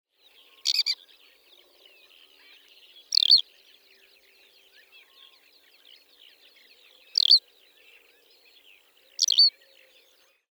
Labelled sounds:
Eurasian Skylark (Alauda arvensis)
- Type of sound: alarm call, call
- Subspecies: arvensis
- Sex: male
- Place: Ostrołęka County, Masovian Voivodeship, Poland
- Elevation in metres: 90
- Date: 2020-04-19 09:00